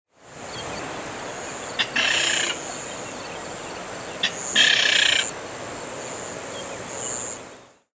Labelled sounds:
King Rail (Rallus elegans)
- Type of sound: call
- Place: River Lakes Conservation Area near Viera, Brevard Co, Florida, United States
- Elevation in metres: 0
- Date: 2016-05-24 09:11